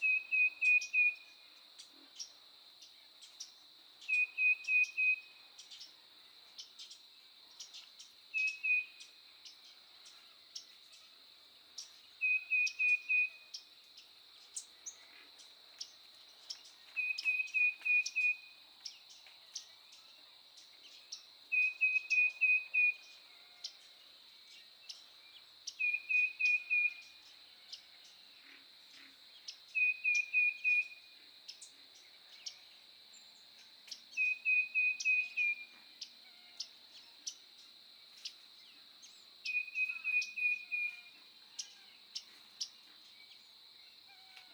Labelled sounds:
Tufted Titmouse (Baeolophus bicolor)
- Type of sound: song